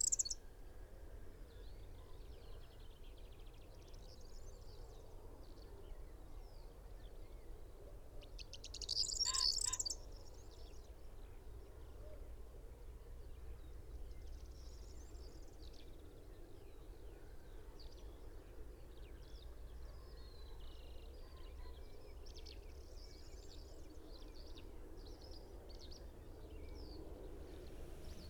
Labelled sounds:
Corn Bunting (Emberiza calandra)
- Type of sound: song